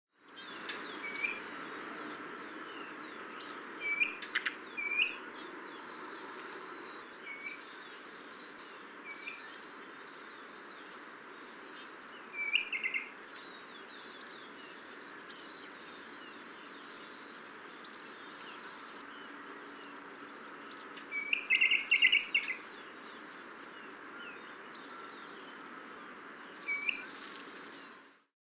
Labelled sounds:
Chilean Mockingbird (Mimus thenca)
- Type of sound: call
- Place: Farellones road, Región Metropolitana, Chile
- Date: 2018-12-10 06:00